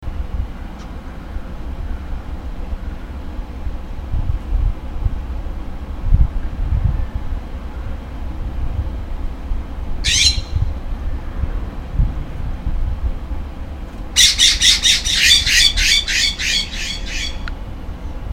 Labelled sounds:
California Scrub Jay (Aphelocoma californica)
- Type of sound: call
- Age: adult
- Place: 2310 North Wygant Street, North Portland, Multnomah County, Oregon, United States
- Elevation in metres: 60
- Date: 2019-07-21 09:46